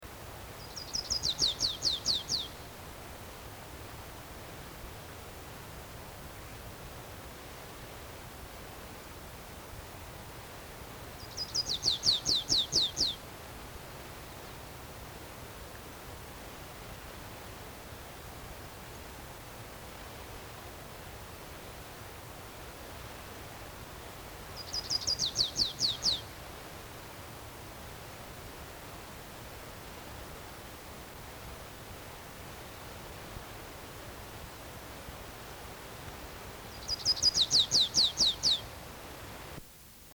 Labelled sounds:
Stripe-tailed Yellow Finch (Sicalis citrina)
- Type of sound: song
- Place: Minas Gerais; Serra do Cipo, Brazil
- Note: Previously published on AVoCet as AV8540. Certainty: 100%. ID determined by: seen. GPS: xeno-canto